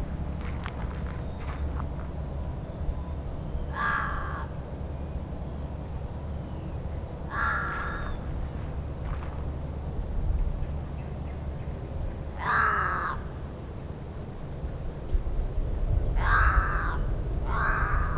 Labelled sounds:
Large-billed Crow (Corvus macrorhynchos)
- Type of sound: flight call